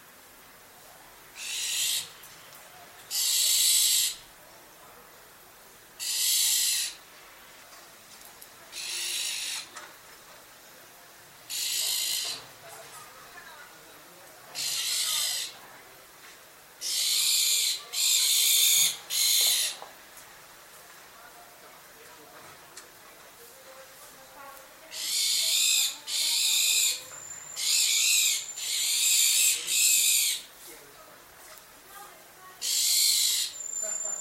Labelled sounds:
Iberian Magpie (Cyanopica cooki)
- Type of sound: call
- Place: Praia Dona Ana (near Lagos), Faro, Portugal
- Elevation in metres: 0
- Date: 2022-08-17 18:36